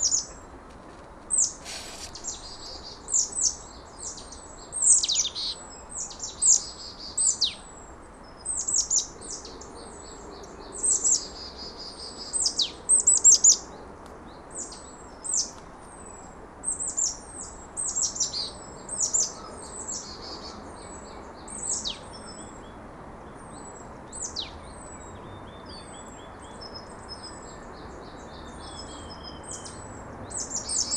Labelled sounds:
Marsh Tit (Poecile palustris)
- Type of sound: call